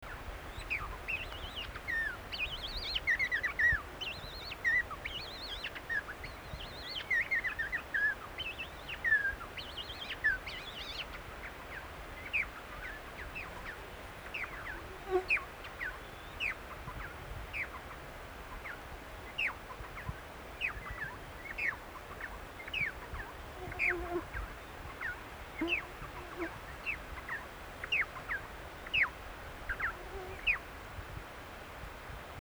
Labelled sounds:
Tibetan Babax (Pterorhinus koslowi)
- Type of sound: song
- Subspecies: koslowi
- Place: Kanda, Yushu, Qinghai, China
- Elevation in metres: 3692
- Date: 2014-08-06 17:30
- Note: One bird from a small group singing softly from a thick bush, a while after ineffective playback. Some mosquitoes buzzing around the microphone, but my hands were more attractive